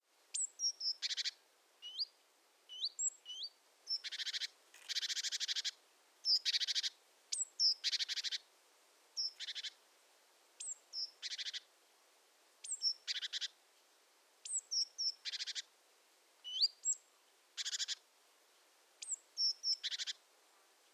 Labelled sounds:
Great Tit (Parus major)
- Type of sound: alarm call, call, song
- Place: Underhill Farm, Peak National Park, Staffordshire, England, United Kingdom
- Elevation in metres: 340
- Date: 2018-08-30 10:00